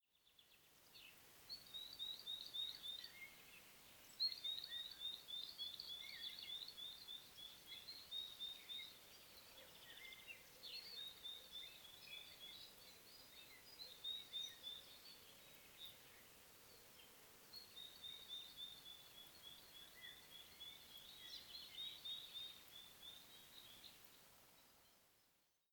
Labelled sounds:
Red Crossbill (Loxia curvirostra)
- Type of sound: song
- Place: Gmina Dubeninki (near Czarnowo Średnie), gołdapski, Warmińsko-Mazurskie, Poland
- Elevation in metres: 190
- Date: 2020-03-27 06:00